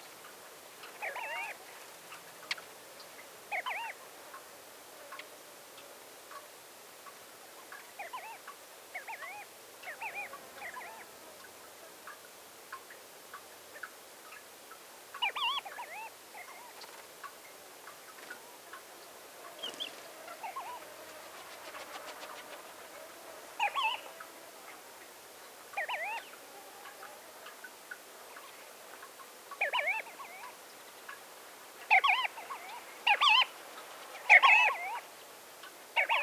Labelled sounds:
Namaqua Sandgrouse (Pterocles namaqua)
- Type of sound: call